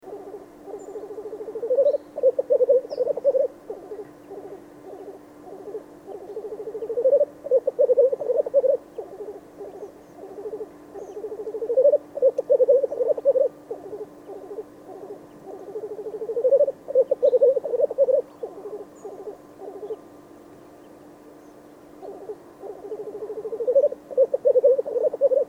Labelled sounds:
Black Grouse (Lyrurus tetrix)
- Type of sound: song
- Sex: male
- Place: Lappeenranta, Lappeenranta, South Karelia, Finland
- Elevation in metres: 50
- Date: 2018-08-28 06:30
- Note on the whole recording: Display of three males